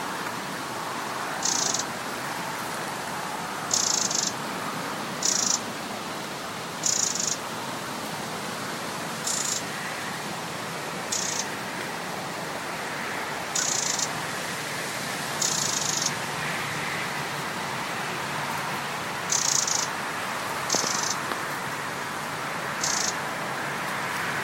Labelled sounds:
Eurasian Wren (Troglodytes troglodytes)
- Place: Gmina Zarszyn (near Odrzechowa), Powiat sanocki, Podkarpackie, Poland
- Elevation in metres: 340
- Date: 2020-10-24 09:46
- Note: The recording is original without any modifications Location: very dense bushes The bird was the size of a Goldcrest